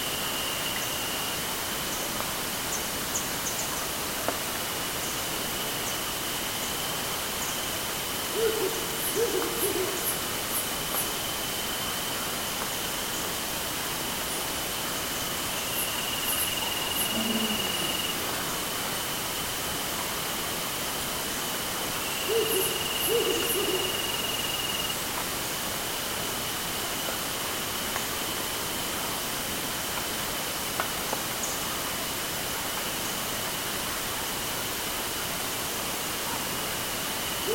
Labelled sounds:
African Wood Owl (Strix woodfordii)
- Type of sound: call